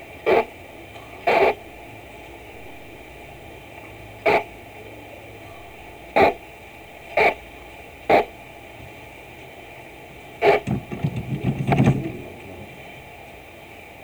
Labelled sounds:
Poecilimon martinae